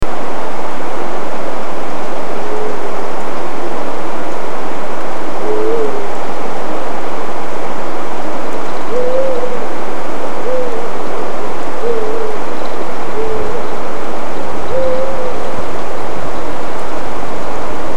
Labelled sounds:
Eurasian Eagle-Owl (Bubo bubo)
- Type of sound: song
- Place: Cavigliano, Locarno, Ticino, Switzerland
- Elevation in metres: 400
- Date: 2019-02-25 02:00